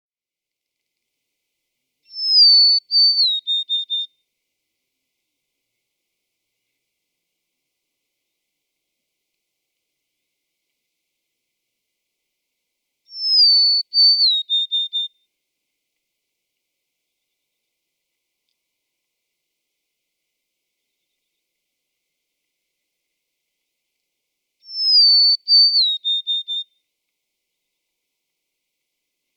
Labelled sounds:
Golden-crowned Sparrow (Zonotrichia atricapilla)
- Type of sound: song
- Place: Nome, Nome Census Area, Alaska, United States
- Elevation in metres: 0
- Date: 2017-06-07 08:22